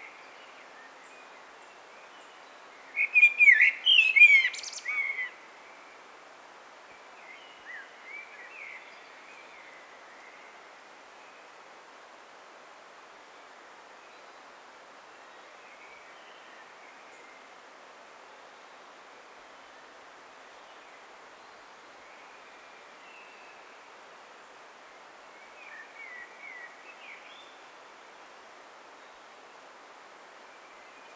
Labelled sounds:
Common Blackbird (Turdus merula)
- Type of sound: song